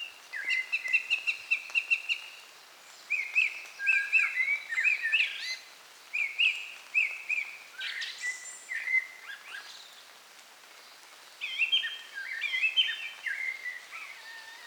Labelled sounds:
Song Thrush (Turdus philomelos)
- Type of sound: song